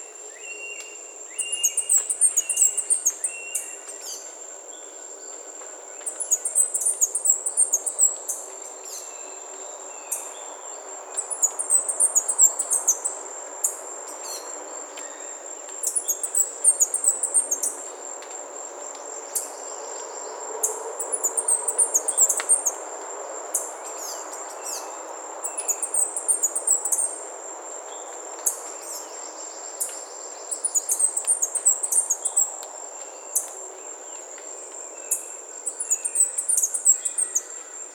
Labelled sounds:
Orange-billed Sparrow (Arremon aurantiirostris)
- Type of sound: song